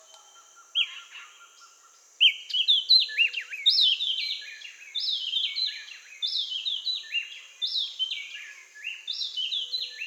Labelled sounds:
Fawn-breasted Wren (Cantorchilus guarayanus)
- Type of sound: call, duet, song
- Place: Área Protegida y Reserva Natural Aquicuana, near Riberalta, Bolivia
- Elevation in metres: 140
- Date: 2023-10-20 07:05